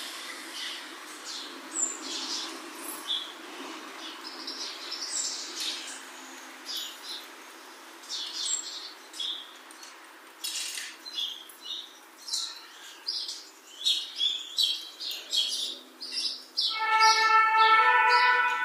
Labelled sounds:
Common Starling (Sturnus vulgaris)